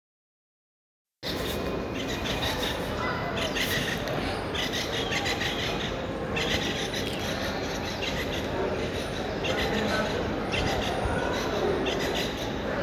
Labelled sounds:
Acorn Woodpecker (Melanerpes formicivorus)
- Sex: female, male
- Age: adult
- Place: Monumentos Park (near Manizales), Manizales, Caldas, Colombia
- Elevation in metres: 2100
- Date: 2023-08-30 09:07
- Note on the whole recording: Se normalizó la grabación con Ocenaudio, del canto del ave, se normalizó a -3 dB, y los metadatos a -10 dB; se adicionó un segundo de silencio al inicio de la grabación y entre los metadatos y el canto del individuo Los animales se encontraban sobre un Roble Las aves poseían coloración del dorso negro u oscura, la cresta con coloración roja, y el pecho de color blanco, individuos adultos, macho y hembra